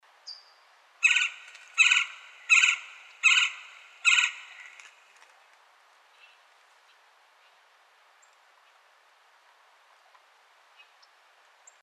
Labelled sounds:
Gila Woodpecker (Melanerpes uropygialis)
- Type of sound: call
- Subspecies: brewsteri
- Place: Rio El Aguajo, near San Antonio de la Sierra, Baja Sur, Mexico
- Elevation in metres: 700
- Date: 2019-02-21 09:40